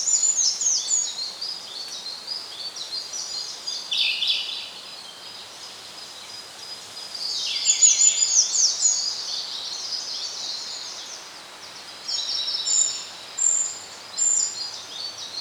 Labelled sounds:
Common Chiffchaff (Phylloscopus collybita)
- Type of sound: song